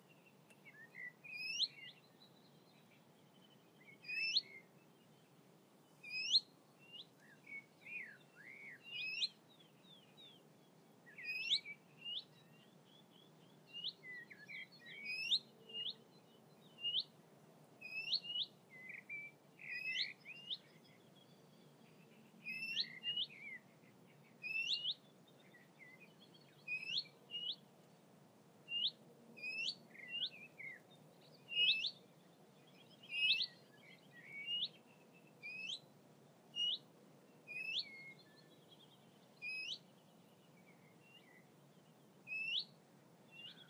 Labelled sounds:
Willow Warbler (Phylloscopus trochilus)
- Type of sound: call
- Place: Oder-Spree (near Spreenhagen), Brandenburg, Germany
- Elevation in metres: 40
- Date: 2022-05-29 05:05